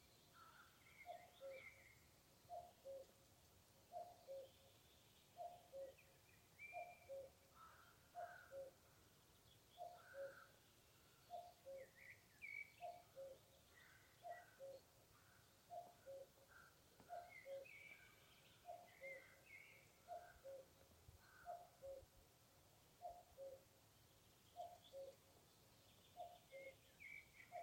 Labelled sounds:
Common Cuckoo (Cuculus canorus)
- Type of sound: song